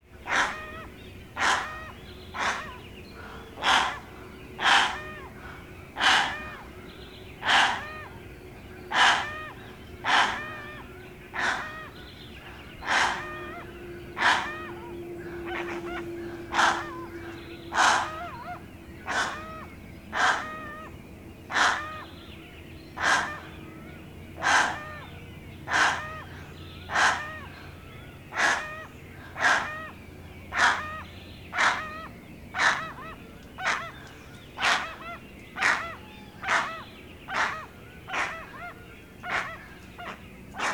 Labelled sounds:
Dusky-legged Guan (Penelope obscura)
- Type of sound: call
- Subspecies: bronzina
- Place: Serra dos Cocais, Valinhos, São Paulo, Brazil
- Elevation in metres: 800
- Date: 2020-09-06 06:00